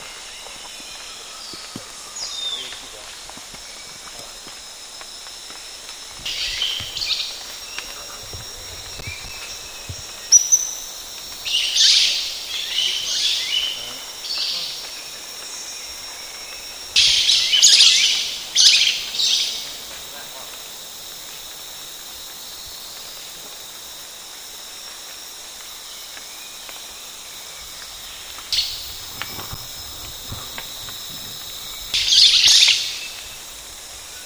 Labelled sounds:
Dusky Broadbill (Corydon sumatranus)
- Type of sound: call
- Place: Borneo Rainforest Lodge, Danum Valley, Sabah, Borneo, Malaysia
- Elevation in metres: 170
- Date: 2015-11-15 10:30